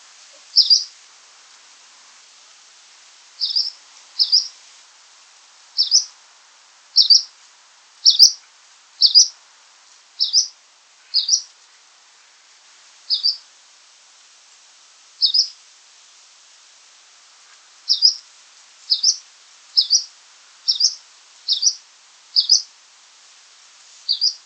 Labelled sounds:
Hume's Leaf Warbler (Phylloscopus humei)
- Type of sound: call